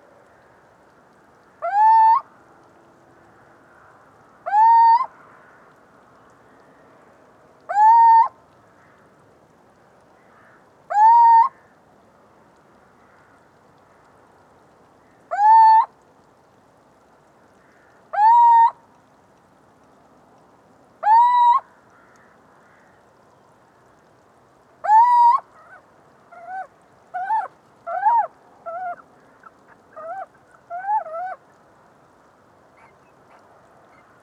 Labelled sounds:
Little Owl (Athene noctua)
- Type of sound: song